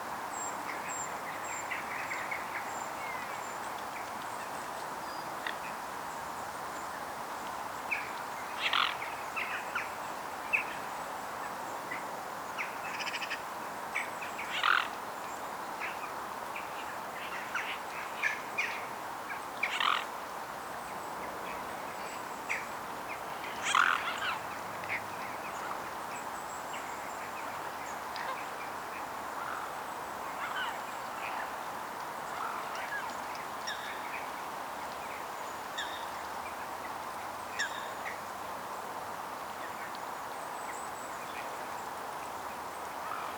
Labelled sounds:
Mute Swan (Cygnus olor)
- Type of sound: call